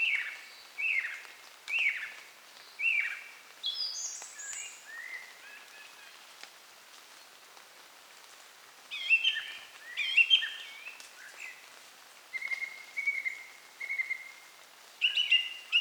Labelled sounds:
Song Thrush (Turdus philomelos)
- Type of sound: song